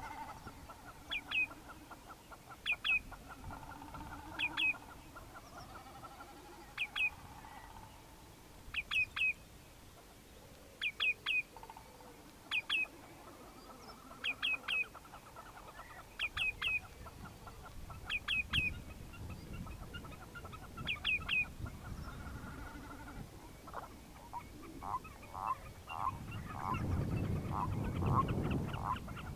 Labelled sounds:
Common Redshank (Tringa totanus)
- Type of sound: call